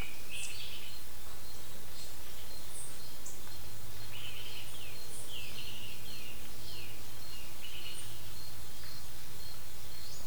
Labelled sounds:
Grey-breasted Wood Wren (Henicorhina leucophrys)
- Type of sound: song